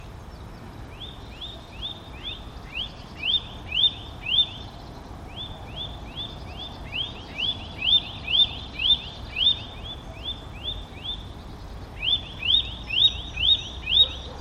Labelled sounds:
Eurasian Nuthatch (Sitta europaea)
- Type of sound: call
- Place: Pedras Salgadas, Vila Pouca de Aguiar, Vila Real, Portugal
- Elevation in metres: 600
- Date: 2017-04-15 15:00